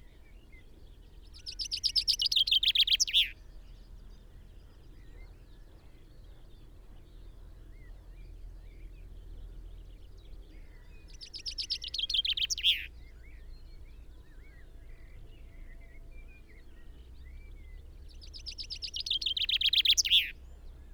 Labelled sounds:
Common Chaffinch (Fringilla coelebs)
- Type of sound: song